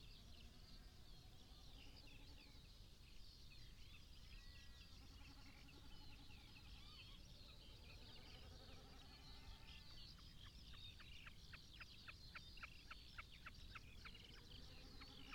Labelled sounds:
Common Snipe (Gallinago gallinago)